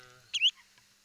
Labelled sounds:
Spotted Redshank (Tringa erythropus)
- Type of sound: flight call
- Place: Observatoire de la Réserve Naturelle de l'Estuaire de la Seine (near Gonfreville-l'Orcher), Seine-Maritime, Normandie, France
- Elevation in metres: 10
- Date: 2022-04-25 20:30
- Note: wildtronics mono amplified tascam dr05 Post as mystery and several recorders converge on this species